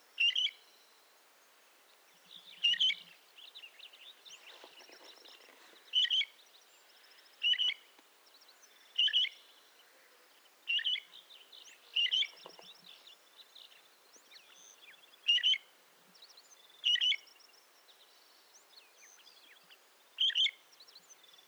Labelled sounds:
Loggerhead Shrike (Lanius ludovicianus)